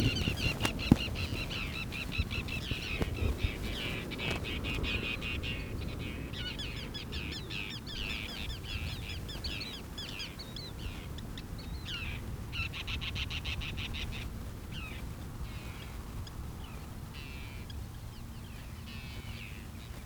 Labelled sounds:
Forster's Tern (Sterna forsteri)
- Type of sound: flight call
- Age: adult
- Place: Blue Goose Trail, Sabine NWR, Cameron Parish, Louisiana, United States
- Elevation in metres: 0
- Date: 2024-03-20 11:30
- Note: Unmodified recording from flying birds at the end of the Blue Goose Trail. This is one of four recordings of Forster's Terns made on two dates in the same vicinity. The first is XC883545, with Keer calls. The second, XC883549, with Ticks and a Peent call. The third, XC883550, with Screech calls. The present recording, the only one made over extensive open water, has the previous calls plus the Kew call. Three birds were present, coming and going from microphone recording distance